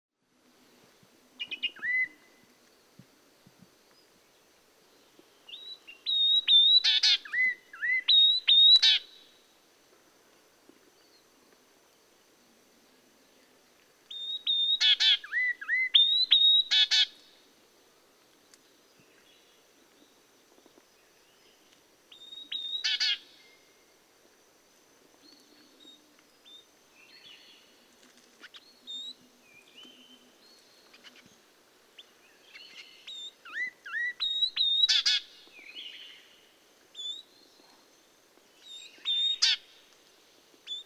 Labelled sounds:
Mountain Yellow Warbler (Iduna similis)
- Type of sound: call, song
- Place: Plains around Chelinda, Nyika NP, Malawi
- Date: 2017-12-11 17:00